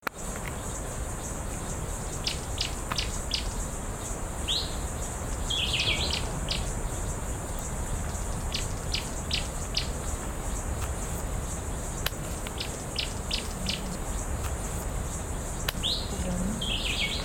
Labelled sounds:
Green-backed Camaroptera (Camaroptera brachyura)
- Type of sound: call
- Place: Forest Trail, Natures Valley, Western Cape, South Africa
- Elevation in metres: 30
- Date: 2018-04-17 08:30